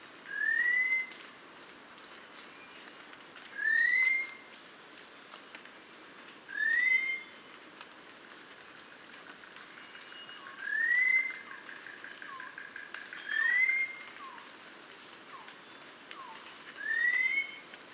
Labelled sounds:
Ruddy-capped Nightingale-Thrush (Catharus frantzii)
- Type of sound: call